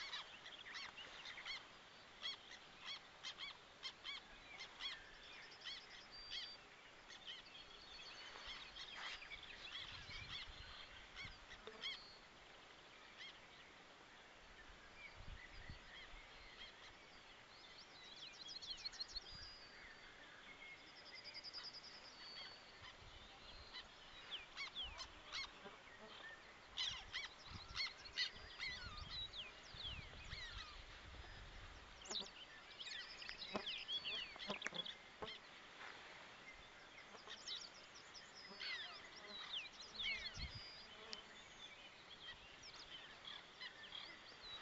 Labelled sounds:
White-winged Tern (Chlidonias leucopterus)
- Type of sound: flight call